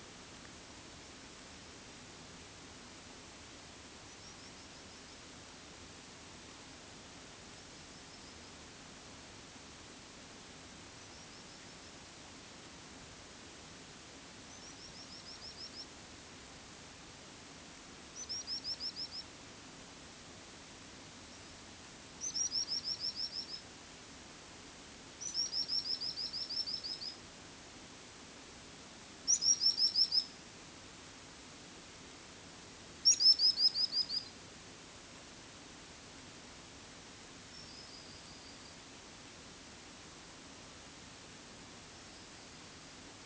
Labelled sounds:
Common Sandpiper (Actitis hypoleucos)
- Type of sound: call, flight call, nocturnal flight call
- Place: Knott End-on-Sea, Fylde, Lancashire, England, United Kingdom
- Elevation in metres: 0
- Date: 2020-06-26 23:27
- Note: Recorded using an Audiomoth. Edited using Audacity; high pass filter